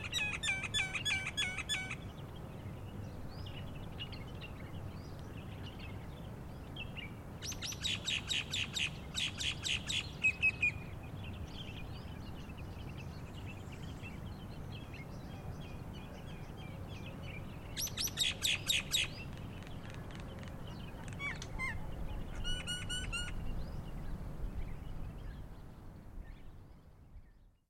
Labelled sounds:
Common Myna (Acridotheres tristis)
- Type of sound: song